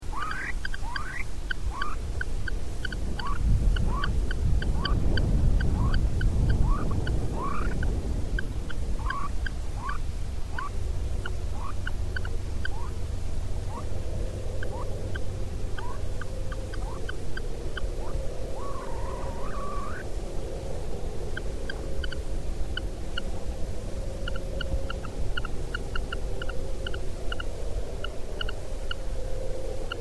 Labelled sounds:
Andean Goose (Chloephaga melanoptera)
- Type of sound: alarm call
- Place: La Cumbre, near La Paz, La Paz, Bolivia
- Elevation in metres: 4650
- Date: 1993-11-29 7:30
- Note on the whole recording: A pair. At first they are heard walking up a slope. On the second part they fly away. Both parts recorded from the same birds within a few minutes